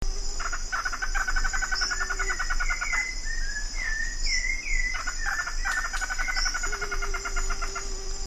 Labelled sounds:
Bananal Antbird (Cercomacra ferdinandi)
- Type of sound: song
- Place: Corrego Cana-Brava, Filadelfia, Tocantins, Brazil
- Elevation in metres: 160
- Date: 2009-09-12 17:00
- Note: More details in article submetted